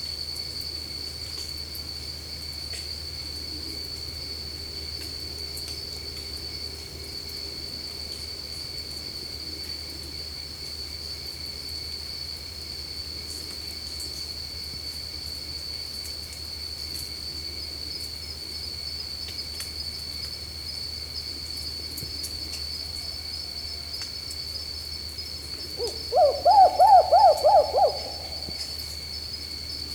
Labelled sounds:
Mottled Owl (Strix virgata)